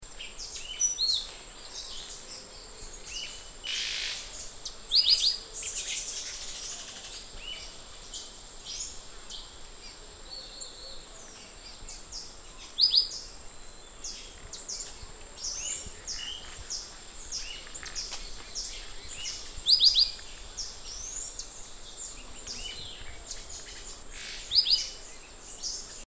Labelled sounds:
Orange-crowned Euphonia (Euphonia saturata)
- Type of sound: call
- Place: Rio Silanche, Pedro Vicente Maldonado, Pichincha, Ecuador
- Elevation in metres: 450
- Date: 2011-02-01 11:40